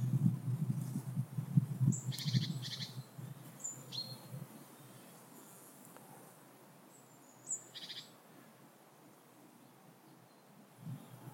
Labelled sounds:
Great Tit (Parus major)
- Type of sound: call